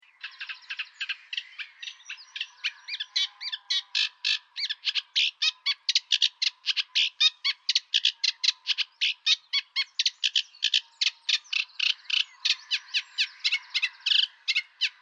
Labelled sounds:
Eurasian Reed Warbler (Acrocephalus scirpaceus)
- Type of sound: song
- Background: (Achtergrond: Kokmeeuw)
- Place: Uitkerkse polders, West-Vlaanderen, Belgium
- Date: 2007-05-20 07:55